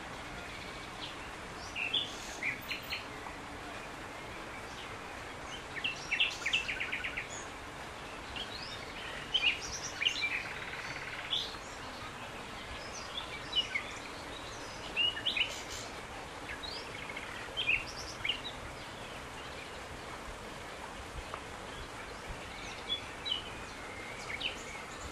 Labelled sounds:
Common Nightingale (Luscinia megarhynchos)
- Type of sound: song